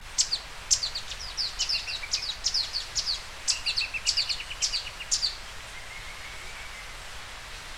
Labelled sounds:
Streak-capped Antwren (Terenura maculata)
- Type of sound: call
- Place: Ubatuba - Pica Pau area, Sao Paulo, Brazil
- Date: 2004-07-23 16:00
- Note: ID certainty 90%. (Archiv. tape 323 side B track 4 seq. A)